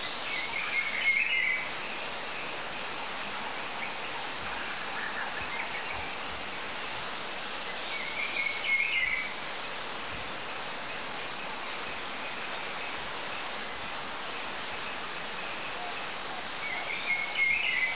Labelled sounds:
Dapple-throat (Arcanator orostruthus)
- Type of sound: song